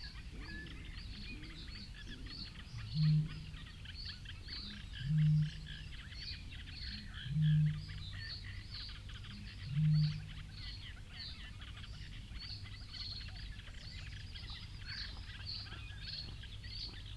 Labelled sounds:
Eurasian Bittern (Botaurus stellaris)
- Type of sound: song